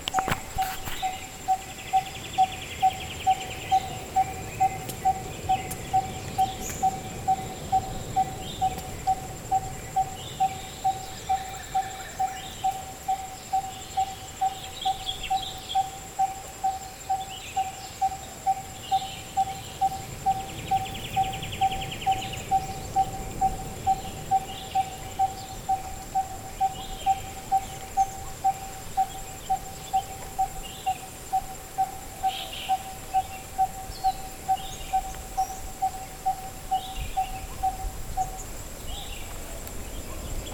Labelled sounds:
Coppersmith Barbet (Psilopogon haemacephalus)
- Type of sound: call
- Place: Meru Betiri National Park Java, Indonesia
- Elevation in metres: 5
- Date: 2017-09-08 08:00